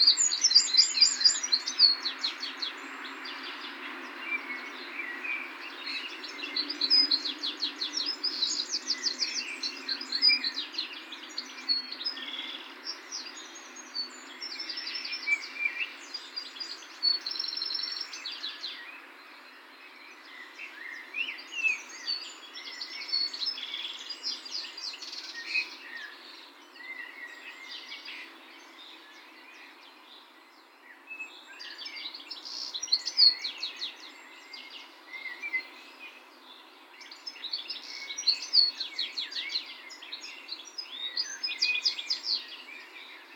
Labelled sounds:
European Goldfinch (Carduelis carduelis)